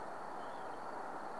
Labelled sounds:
Water Rail (Rallus aquaticus)
- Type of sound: nocturnal flight call
- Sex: female, uncertain
- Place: Meximieux, Ain, Auvergne-Rhône-Alpes, France
- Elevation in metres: 220
- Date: 2020-05-20 01:30